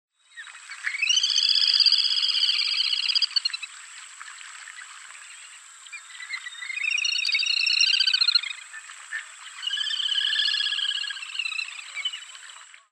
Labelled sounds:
Little Grebe (Tachybaptus ruficollis)
- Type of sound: call
- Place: Arusha National Park, Arusha, Tanzania
- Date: 2019-11-08 10:30